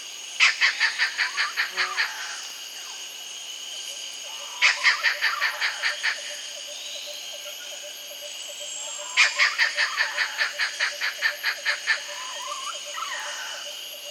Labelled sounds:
Stork-billed Kingfisher (Pelargopsis capensis)
- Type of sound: call